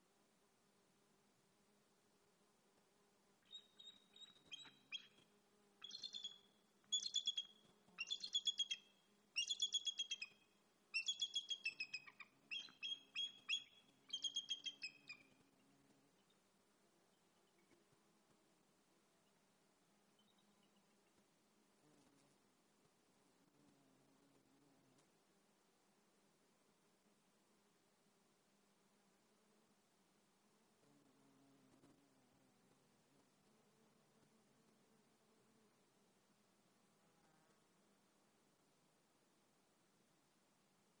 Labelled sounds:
Bald Eagle (Haliaeetus leucocephalus)
- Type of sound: call
- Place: Dumpling Point, Alaska, United States
- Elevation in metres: 77
- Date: 2016-08-18
- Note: Site located on the initial slope of Dumpling Mountain, about 93 meters line-of-sight from Naknek Lake and 60 meters vertically above it. Site is located about 6 km from Brooks Camp. Viereck Class I.C.3.a. Mixed Spruce - Paper Birch Woodland